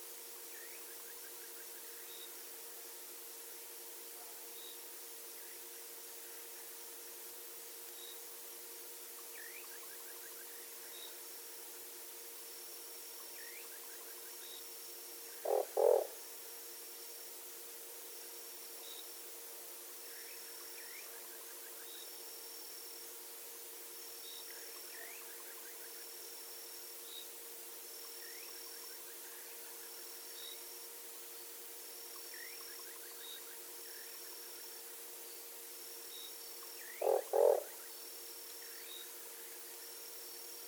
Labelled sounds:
Chaco Owl (Strix chacoensis)
- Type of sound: song